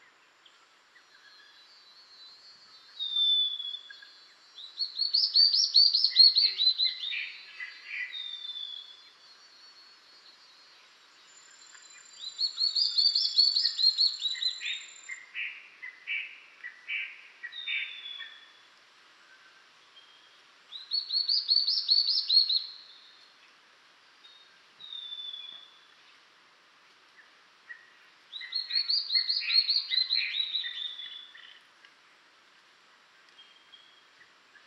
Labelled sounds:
Spot-backed Antbird (Hylophylax naevius)
- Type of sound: song